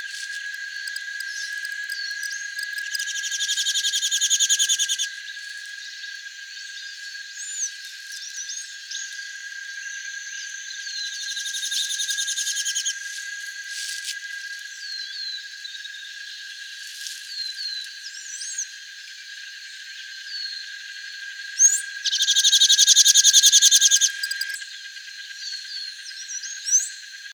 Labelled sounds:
Yellow-winged Tanager (Thraupis abbas)